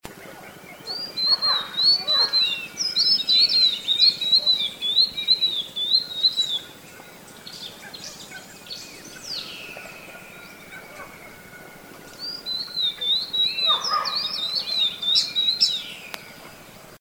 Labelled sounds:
Tropical Gnatcatcher (Polioptila plumbea)
- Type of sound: song
- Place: Anavilhanas Archipelago, Amazonas, Brazil
- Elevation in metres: 10
- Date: 2001-07-03 08:43
- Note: flooded igapó forest